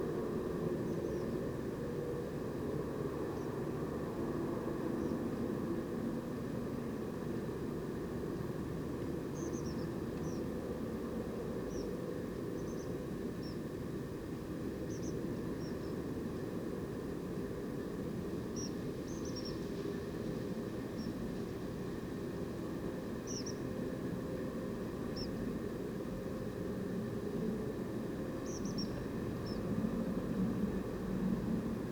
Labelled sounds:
Tree Pipit (Anthus trivialis)
- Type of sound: nocturnal flight call
- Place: Leno, Provincia di Brescia, Lombardia, Italy
- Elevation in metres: 70
- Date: 2022-09-13 04:00